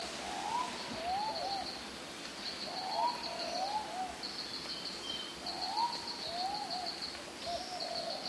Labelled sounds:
Timor Cuckoo-Dove (Macropygia magna)
- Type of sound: call
- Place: Foho Lulik, Tilomar, Suai, East Timor
- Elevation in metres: 100
- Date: 2005-05-03 09:30